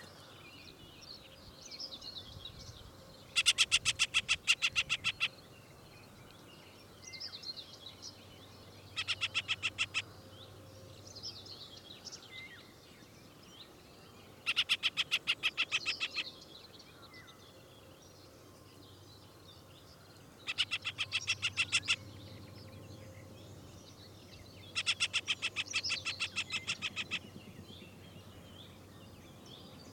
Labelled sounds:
Hen Harrier (Circus cyaneus)